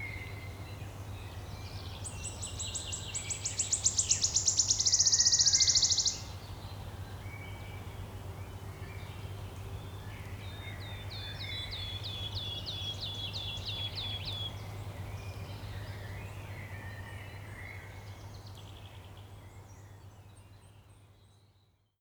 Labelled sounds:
Wood Warbler (Phylloscopus sibilatrix)
- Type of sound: song